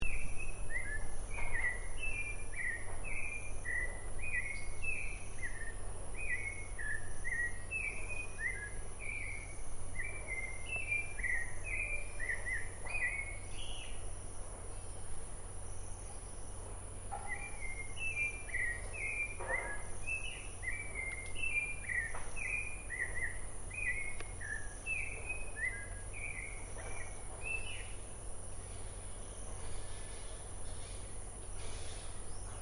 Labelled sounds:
Cocoa Thrush (Turdus fumigatus)
- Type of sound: song
- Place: Cristalino Jungle Lodge, MT, Brazil
- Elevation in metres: 260
- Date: 2011-09-12 15:45
- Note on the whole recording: Terra firme forest. Some background construction noises from lodge grounds